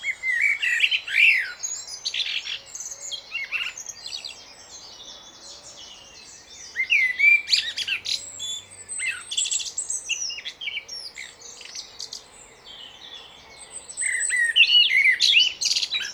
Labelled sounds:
Common Blackbird (Turdus merula)